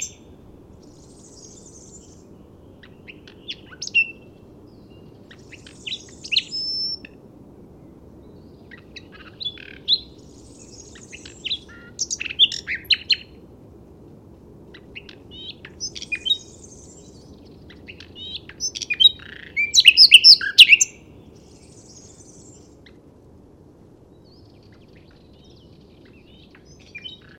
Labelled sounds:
Common Nightingale (Luscinia megarhynchos)
- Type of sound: song